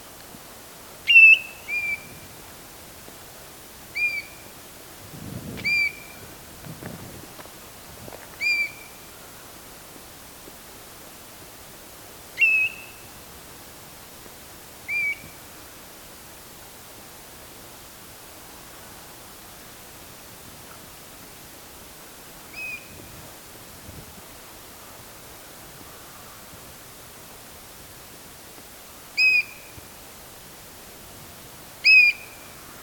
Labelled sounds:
European Golden Plover (Pluvialis apricaria)
- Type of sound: flight call